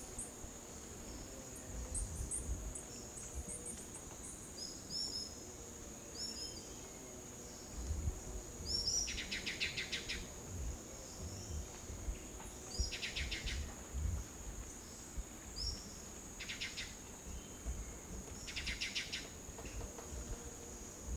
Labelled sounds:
Ochre-breasted Tanager (Chlorothraupis stolzmanni)
- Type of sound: call